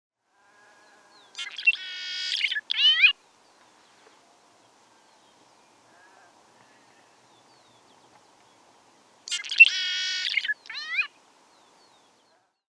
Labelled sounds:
Mourning Sierra Finch (Rhopospina fruticeti)
- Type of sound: song
- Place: Sierra Baguales, XII Regiòn, Chile
- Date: 2018-12-14 07:00